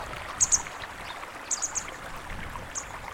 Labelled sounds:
Grey Wagtail (Motacilla cinerea)
- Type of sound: flight call
- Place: Salalah, Dhofar Governorate, Oman
- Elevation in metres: 70
- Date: 2023-10-29 11:00
- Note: Sound of the river in background. +6dB